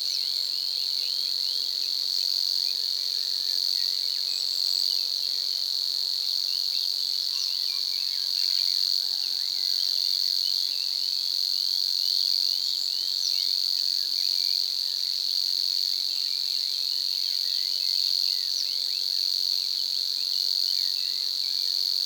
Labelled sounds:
Savi's Warbler (Locustella luscinioides)